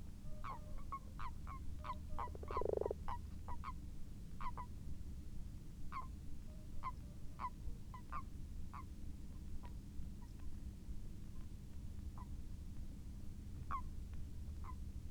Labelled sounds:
Common Toad (Bufo bufo)
- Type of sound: advertisement call